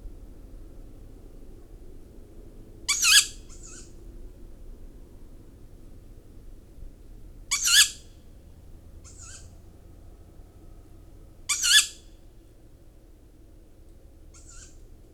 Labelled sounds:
Tawny Owl (Strix aluco)
- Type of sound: call